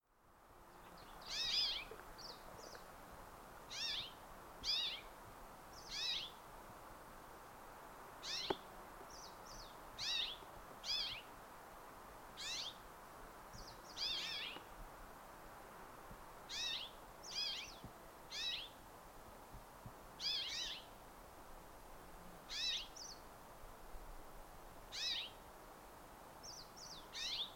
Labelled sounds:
Common Rosefinch (Carpodacus erythrinus)
- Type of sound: call
- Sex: female
- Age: juvenile
- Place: Bat-Ulzii, Övörkhangai, Mongolia
- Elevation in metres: 2500
- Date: 2019-07-20 10:30
- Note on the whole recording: Two or three birds, female/juvenile types calling from under canopy on forest edge. Also adult male in area, but not calling